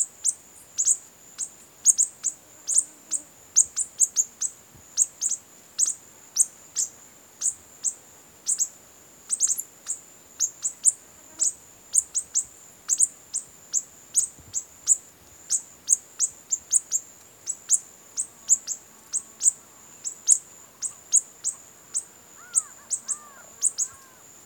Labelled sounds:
Rufous-fronted Thornbird (Phacellodomus rufifrons)
- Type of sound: birds